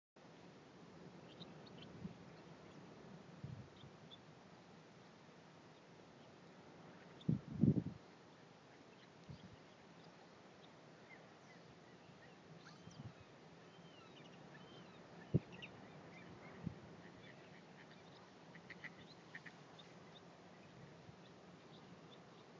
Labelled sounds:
Purple Sandpiper (Calidris maritima)
- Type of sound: call
- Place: Clumlie Junction (North-bound) (near Dunrossness), Shetland Islands, Scotland, United Kingdom
- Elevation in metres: 10
- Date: 2019-03-07 09:21
- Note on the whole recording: Unmodified recording of birds calling whilst feeding along shore; also brief calls from Turnstone